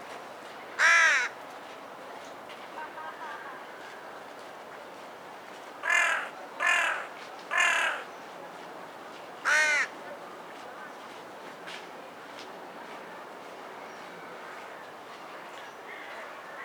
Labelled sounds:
Carrion Crow (Corvus corone)
- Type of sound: call